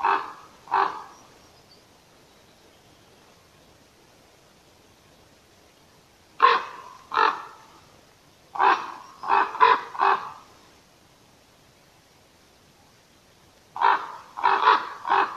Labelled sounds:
Northern Raven (Corvus corax)
- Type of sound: call